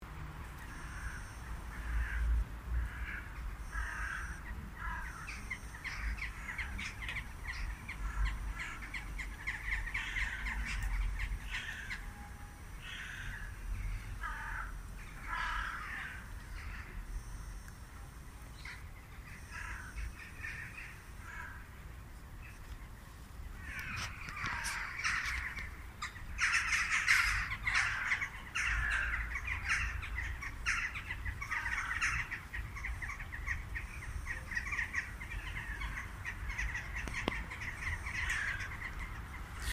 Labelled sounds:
Carrion Crow (Corvus corone)
- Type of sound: song
- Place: Göttingen, Niedersachsen, Germany
- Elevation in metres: 150
- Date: 2019-02-14 18:00